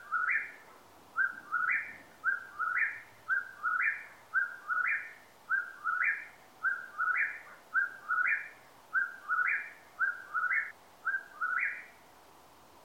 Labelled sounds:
Eastern Whip-poor-will (Antrostomus vociferus)
- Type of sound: song
- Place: South Kingstown, Washington County, Rhode Island, United States
- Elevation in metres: 30
- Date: 2015-05-02 20:30
- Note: Recorded with Canon EOS Rebel T3i built-in mic. Filtered for noise and amplified. Habitat: Mixed forest, second growth pine. Hillside proximal to several small ponds. Conditions: (Near) Full Moon, dusk, slight cloud cover. At times heavy road noise from Rt. 110. Approximately 55 *F, very little wind